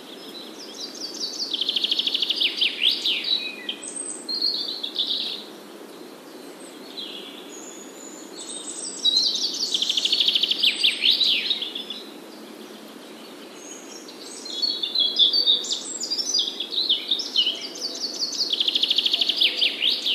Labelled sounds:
European Robin (Erithacus rubecula)
- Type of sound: song